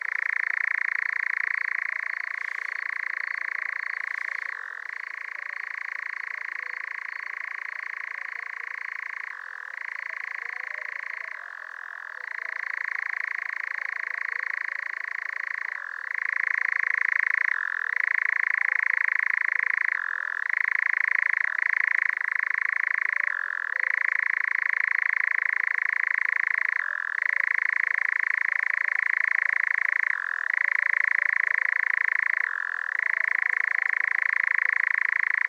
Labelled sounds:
European Nightjar (Caprimulgus europaeus)
- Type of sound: song
- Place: Arrondissement de Pontivy (near Campénéac), Morbihan, Bretagne, France
- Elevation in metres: 190
- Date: 2021-07-03 22:55